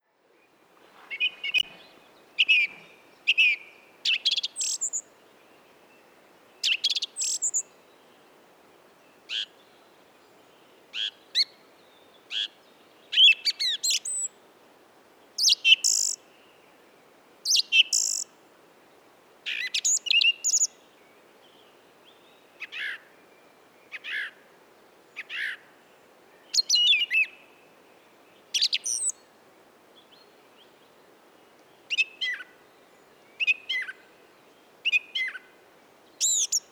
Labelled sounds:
Song Thrush (Turdus philomelos)
- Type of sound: song
- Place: Vihtra, Põhja-Pärnumaa Rural Municipality, Pärnu County, Estonia
- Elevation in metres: 30
- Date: 2022-04-16 08:00